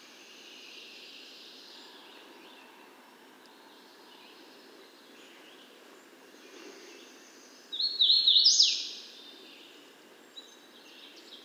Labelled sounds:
Hooded Warbler (Setophaga citrina)
- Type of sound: song